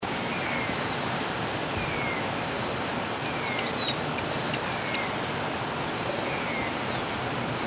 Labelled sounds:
White-fronted Tyrannulet (Phyllomyias zeledoni)
- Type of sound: song
- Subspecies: leucogonys
- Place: Napo: km 3 Narupa-Loreto road, Ecuador
- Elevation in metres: 1250
- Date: 1996-08-28 07:45